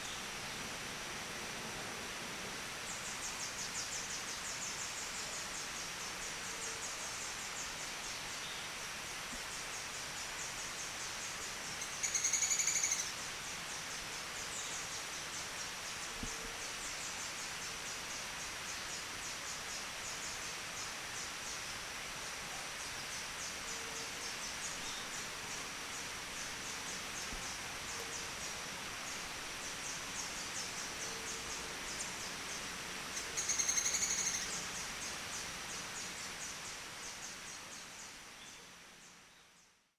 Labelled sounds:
Sepia-capped Flycatcher (Leptopogon amaurocephalus)
- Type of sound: song